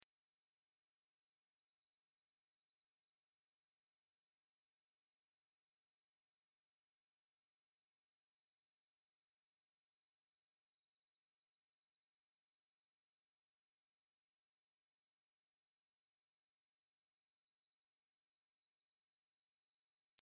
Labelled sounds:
Pale-legged Leaf Warbler (Phylloscopus tenellipes)
- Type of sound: song
- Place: Wuling Shan Nature Reserve, Hebei Province, China
- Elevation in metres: 1800
- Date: 2021-06-19 09:33